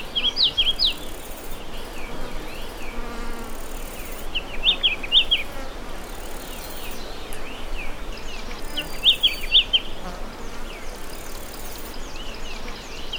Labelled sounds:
Bianchi's Warbler (Phylloscopus valentini)
- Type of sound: song